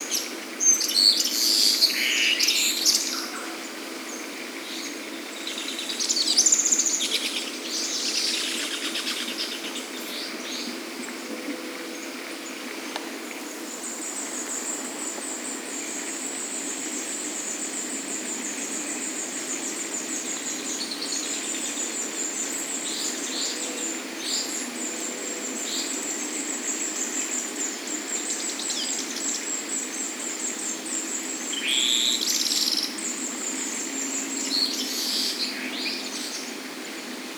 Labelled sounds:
Thick-billed Weaver (Amblyospiza albifrons)
- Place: Karatu, Karatu, Manyara Region, Tanzania
- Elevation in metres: 1600
- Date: 2023-04-28 14:00